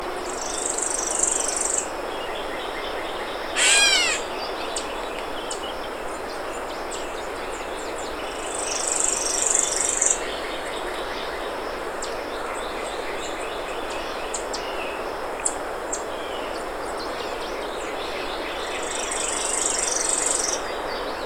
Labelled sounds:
Worm-eating Warbler (Helmitheros vermivorum)
- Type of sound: song
- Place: High Island, TX, United States
- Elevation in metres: 0
- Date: 1999-04-08 07:00
- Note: ID certainty 80%. (Archiv. tape 74 side A track 15 seq. A)